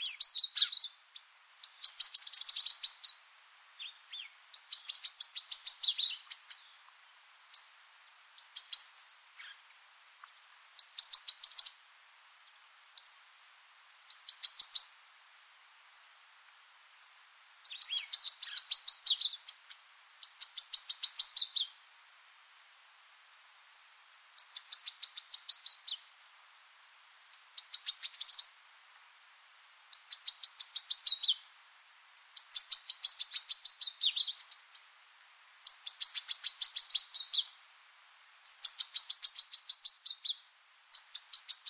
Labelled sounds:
Ashy Flycatcher (Muscicapa caerulescens)
- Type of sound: song